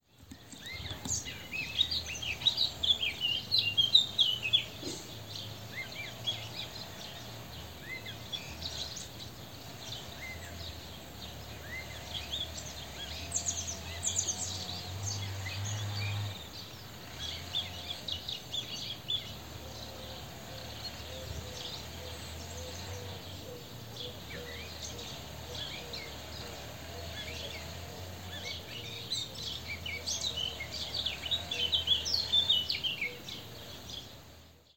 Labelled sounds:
Eurasian Blackcap (Sylvia atricapilla)
- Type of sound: song
- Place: Soto del Real - Reserva de la biosfera Cuencas altas de los ríos Manzanares, Lozoya y Guadarrama, Spain
- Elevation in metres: 1000
- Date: 2020-03-14 12:20